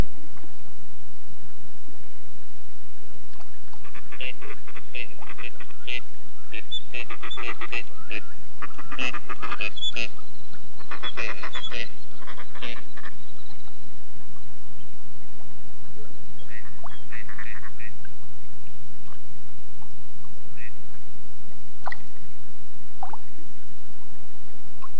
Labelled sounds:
Gadwall (Mareca strepera)
- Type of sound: nocturnal flight call
- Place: Ballyvoge, Cork, County Cork, Ireland
- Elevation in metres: 50
- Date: 2021-11-04 04:00